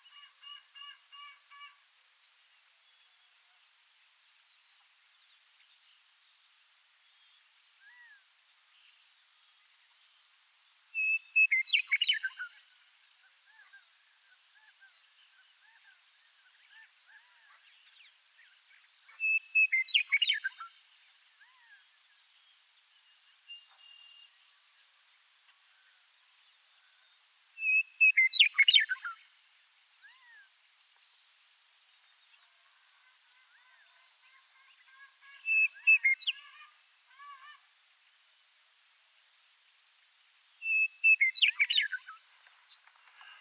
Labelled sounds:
Western Meadowlark (Sturnella neglecta)
- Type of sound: song